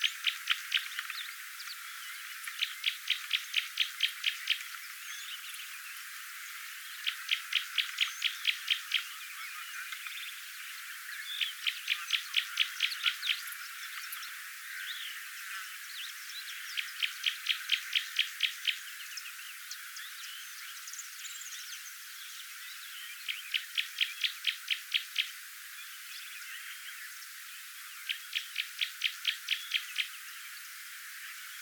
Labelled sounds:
Grey-backed Camaroptera (Camaroptera brevicaudata)
- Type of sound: song